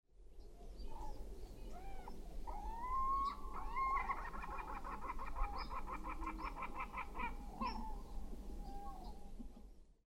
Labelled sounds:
Caspian Gull (Larus cachinnans)
- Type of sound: call
- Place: Akcja Siemianowka Bird Ringing Station (near Siemianowka), Podlaskie Voivodeship, Poland
- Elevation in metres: 150
- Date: 2020-09-28 05:00